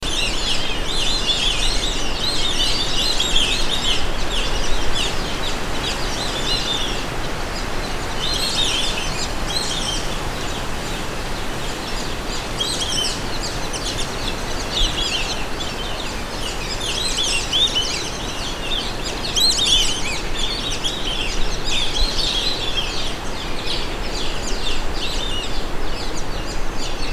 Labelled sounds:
White-faced Whistling Duck (Dendrocygna viduata)
- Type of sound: call
- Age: adult, juvenile
- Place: Ambia, Antsiranana Rural, Antsiranana Province, Madagascar
- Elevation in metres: 380
- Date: 2020-06-02 09:30